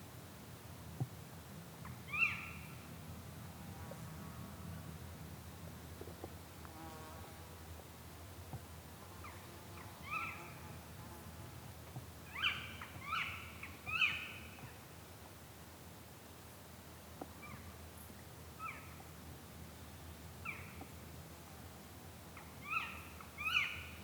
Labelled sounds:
Black Woodpecker (Dryocopus martius)
- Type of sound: call